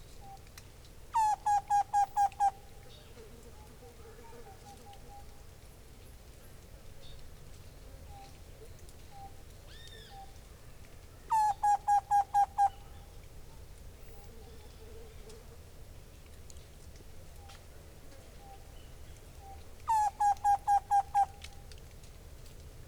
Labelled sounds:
Amazonian Antpitta (Hylopezus berlepschi)
- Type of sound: song